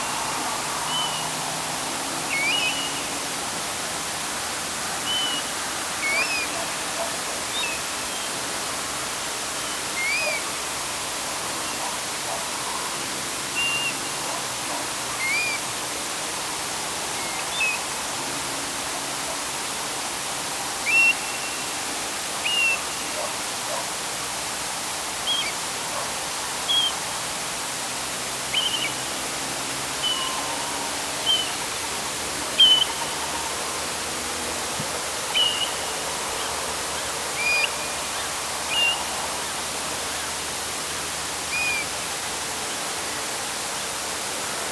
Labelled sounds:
European Golden Plover (Pluvialis apricaria)
- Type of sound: call